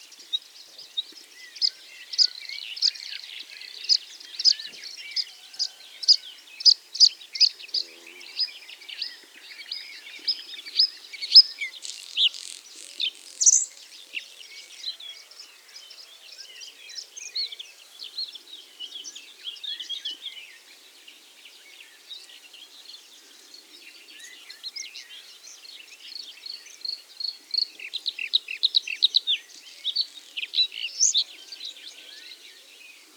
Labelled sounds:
Bluethroat (Luscinia svecica)
- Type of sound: flight call, song, song in flight
- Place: Les Fosses, Deux-Sèvres, Nouvelle-Aquitaine, France
- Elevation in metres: 60
- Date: 2019-05-05 09:00